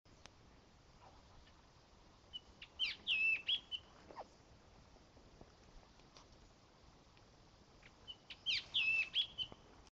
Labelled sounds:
Brown Parrotbill (Cholornis unicolor)
- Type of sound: song
- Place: Singalila Forest, Darjeeling, West Bengal, India
- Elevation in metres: 2900
- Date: 2015-02-21 08:00